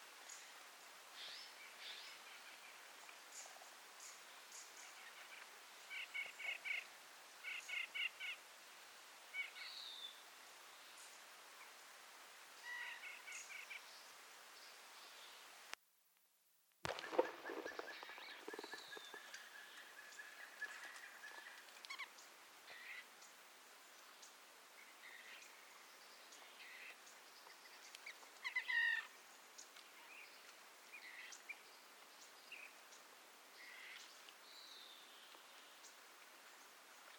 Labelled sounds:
White-breasted Nuthatch (Sitta carolinensis)
- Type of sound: call